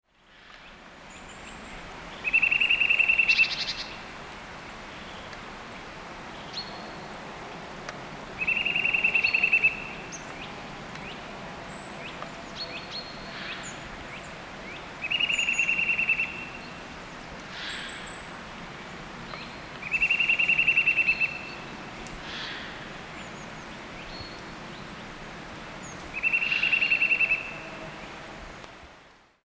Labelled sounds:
Eurasian Nuthatch (Sitta europaea)
- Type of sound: song
- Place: Naturpark Stromberg-Heuchelberg, Baden-Württemberg, Germany
- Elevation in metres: 420
- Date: 2015-01-05
- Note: First sunny day after a period with rain and snow. Noon in mixed forest